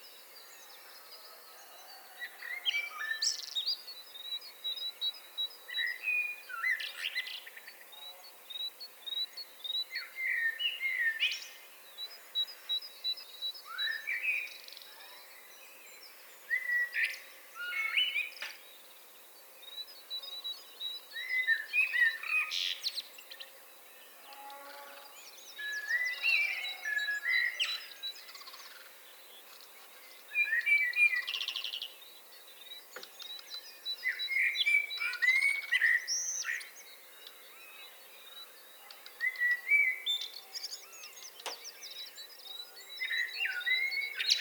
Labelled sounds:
Common Blackbird (Turdus merula)